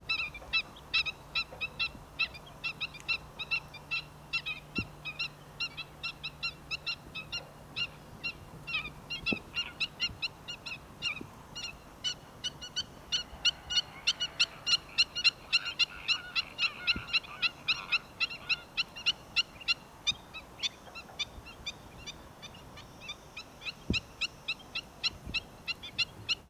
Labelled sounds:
Black-winged Stilt (Himantopus himantopus)
- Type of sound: alarm call, flight call
- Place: Salinas da Ribeira do Almargem, Tavira, Faro, Portugal
- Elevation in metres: 0
- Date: 2020-08-01 10:04